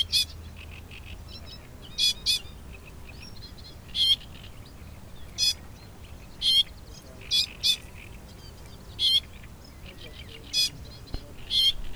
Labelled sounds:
Great Reed Warbler (Acrocephalus arundinaceus)
- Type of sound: begging call